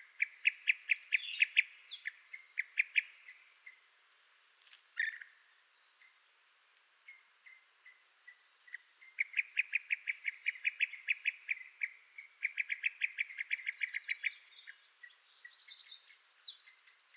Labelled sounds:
Brown-crested Flycatcher (Myiarchus tyrannulus)
- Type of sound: call